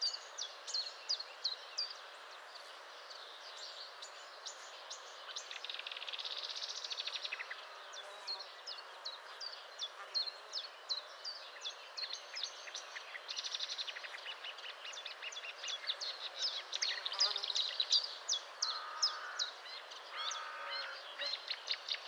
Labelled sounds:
Marsh Warbler (Acrocephalus palustris)
- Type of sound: song